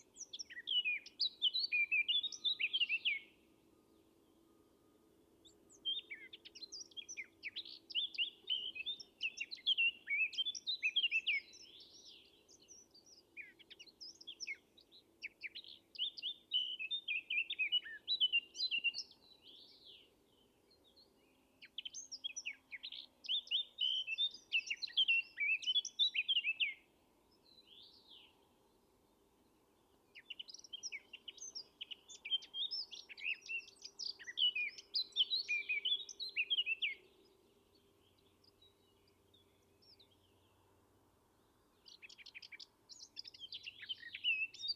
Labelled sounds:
Eurasian Blackcap (Sylvia atricapilla)
- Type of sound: song